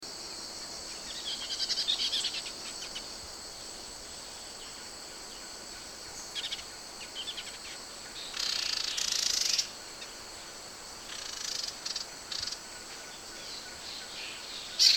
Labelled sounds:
Pin-striped Tit-Babbler (Mixornis gularis)
- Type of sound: call, song
- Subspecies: gularis
- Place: Perak; Bukit Kinta, Sungai Pacat, Malaysia
- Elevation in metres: 150
- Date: 2009-11-24 07:40
- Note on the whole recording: Nasal contact notes dominate this cut. Probably more than three birds foraging in bamboo-dominated area.Not the same birds as on XC96568